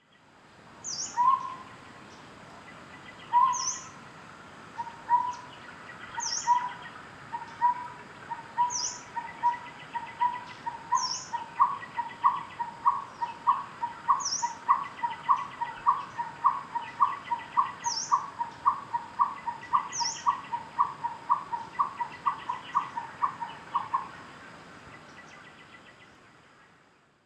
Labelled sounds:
Asian Barred Owlet (Glaucidium cuculoides)
- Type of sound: song
- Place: Nong Sa Ngai, Phonsavang, Vientiane Province, Laos
- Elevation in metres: 170
- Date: 2024-01-14 07:30
- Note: First note not recorded